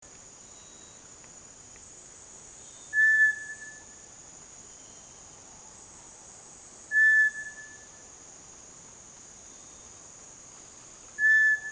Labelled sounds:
Cinereous Tinamou (Crypturellus cinereus)
- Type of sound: song
- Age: adult
- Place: Leticia, Leticia, Amazonas, Colombia
- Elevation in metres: 90
- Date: 2022-05-02 16:00
- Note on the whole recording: El ave fue encontrada a la orilla del río Tacana, en el área de la Reserva Wairuru; en la zona rural de la Ciudad de Leticia, Amazonas